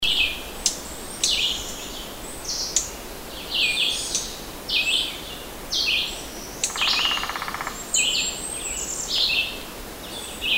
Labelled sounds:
Red-eyed Vireo (Vireo olivaceus)
- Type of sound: song
- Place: Cherohala Skyway, West Rattlesnake Trail, Cherokee National Forest, Tennessee, United States
- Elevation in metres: 1200
- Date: 2011-05-29